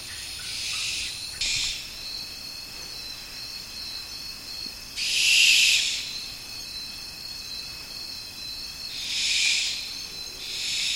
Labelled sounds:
Sulawesi Masked Owl (Tyto rosenbergii)
- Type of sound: call